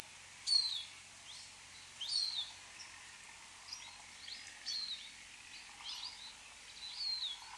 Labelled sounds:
Eurasian Siskin (Spinus spinus)
- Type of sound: flight call
- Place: Miszkowice (near Bukówka), Kamienna Góra County, Lower Silesian Voivodeship, Poland
- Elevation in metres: 550
- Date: 2020-10-10 7:45